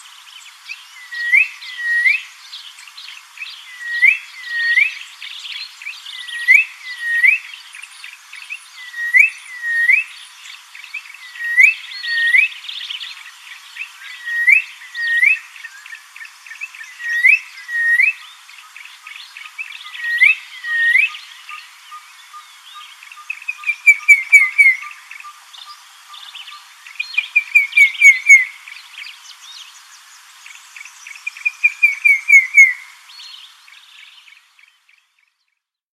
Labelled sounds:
Olive Bushshrike (Chlorophoneus olivaceus)
- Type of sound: song
- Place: Bathurst, Eastern Cape, South Africa
- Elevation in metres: 240
- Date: 2015-05-23 09:16
- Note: Bird changes song near the end of the recording